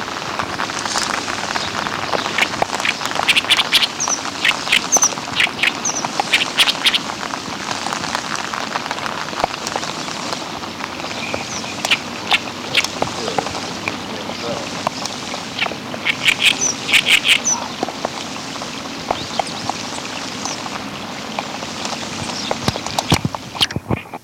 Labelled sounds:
Oriental Reed Warbler (Acrocephalus orientalis)